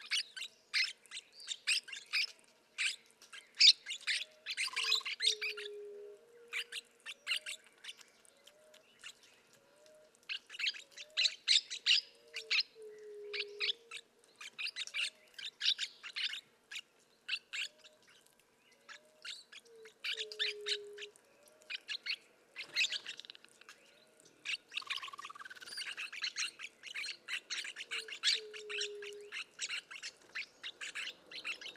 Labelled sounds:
Mexican Parrotlet (Forpus cyanopygius)
- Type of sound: call